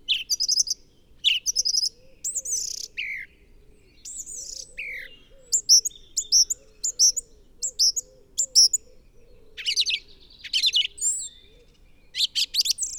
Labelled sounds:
Song Thrush (Turdus philomelos)
- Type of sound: song